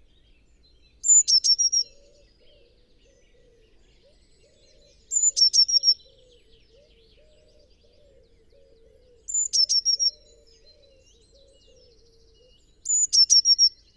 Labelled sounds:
Eurasian Blue Tit (Cyanistes caeruleus)
- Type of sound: call